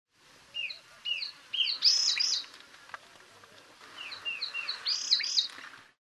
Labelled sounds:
Rattling Cisticola (Cisticola chiniana)
- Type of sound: song
- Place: Punda Maria area, Kruger National Park, Limpopo, South Africa
- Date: 2013-02-07 05:30